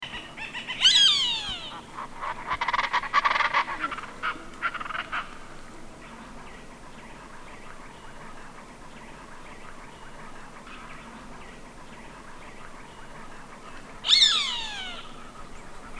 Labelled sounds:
Roadside Hawk (Rupornis magnirostris)
- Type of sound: call
- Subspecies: griseocauda
- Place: Oaxaca: West of Tehuantepec (north of rd), Mexico
- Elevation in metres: 100
- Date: 2015-03-24 08:05